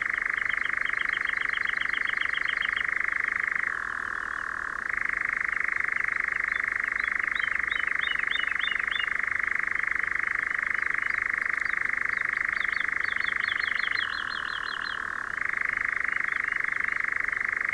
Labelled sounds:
European Nightjar (Caprimulgus europaeus)
- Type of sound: song